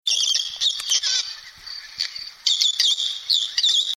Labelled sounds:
Rüppell's Parrot (Poicephalus rueppellii)
- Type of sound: flight call
- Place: Nainais, Namibia
- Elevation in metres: 1100
- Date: 2009-11-13 9:25